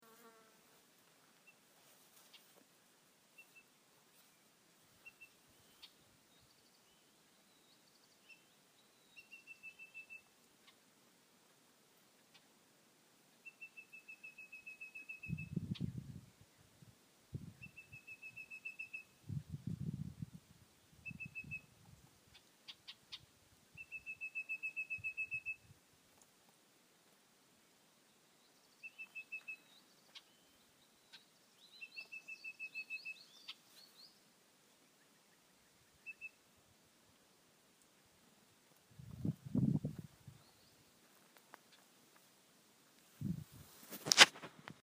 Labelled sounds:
Western Yellow Robin (Eopsaltria griseogularis)
- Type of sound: alarm call, call
- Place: Fraser Range, Western Australia, Australia
- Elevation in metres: 280
- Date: 2013-04-07 09:30
- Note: iPhone recording exported as mp3 from iTunes. The piping call of a Western Yellow Robin interspersed with the harsher alarm calls of the same bird